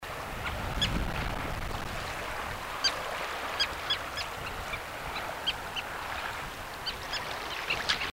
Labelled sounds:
Arctic Tern (Sterna paradisaea)
- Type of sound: call
- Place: Blackness, Falkirk, Scotland, United Kingdom
- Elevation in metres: 0
- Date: 2013-05-12 07:30
- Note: Two birds circling round the shoreline boulders next to the castle